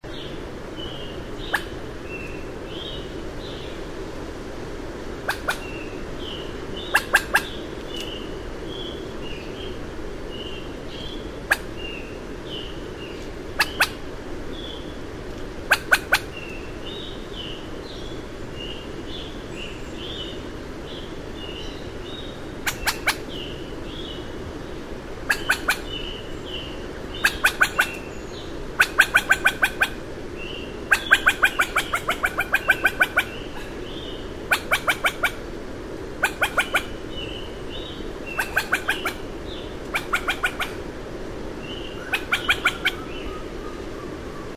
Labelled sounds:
Black-throated Huet-huet (Pteroptochos tarnii)
- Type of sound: alarm call
- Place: Parque Alerce Andino, Chile
- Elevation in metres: 130
- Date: 2006-02-06